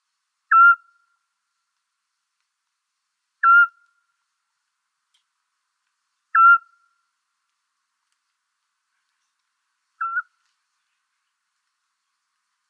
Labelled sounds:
Eurasian Scops Owl (Otus scops)
- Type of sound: song